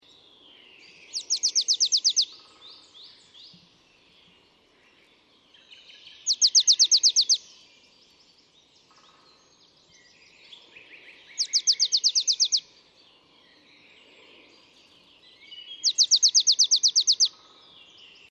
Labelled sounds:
Marsh Tit (Poecile palustris)
- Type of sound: song
- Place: Oden'evo, Kirillovsky District, Vologda Oblast, Russian Federation
- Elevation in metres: 180
- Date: 2021-05-08 04:30